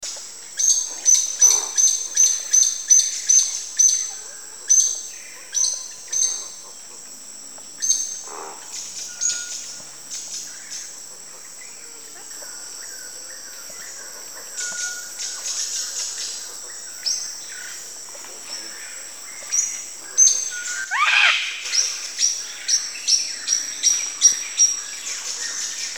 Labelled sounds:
Salvadori's Fig Parrot (Psittaculirostris salvadorii)
- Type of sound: call
- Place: Nymbokrang, Indonesia
- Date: 2019-08-14 9:49